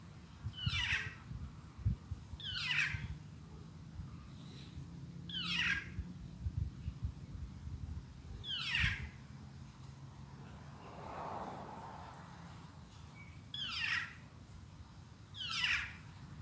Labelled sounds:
Black-faced Cuckooshrike (Coracina novaehollandiae)
- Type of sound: call
- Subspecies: novaehollandiae
- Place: Aspley, Brisbane City, Queensland, Australia
- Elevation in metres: 30
- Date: 2020-04-26 08:28